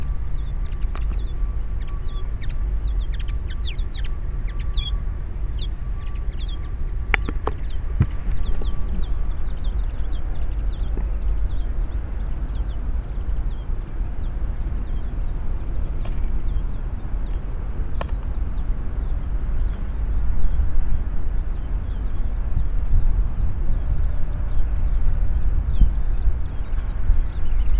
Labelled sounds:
Common Linnet (Linaria cannabina)
- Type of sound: flight call
- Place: Lower Saxony (near Wilhelmshaven), Niedersachsen, Germany
- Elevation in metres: 0
- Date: 2017-06-02